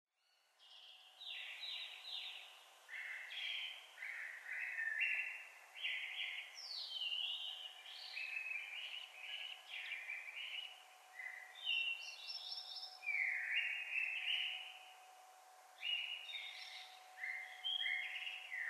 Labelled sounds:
Chinese Blackbird (Turdus mandarinus)
- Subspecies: mandarinus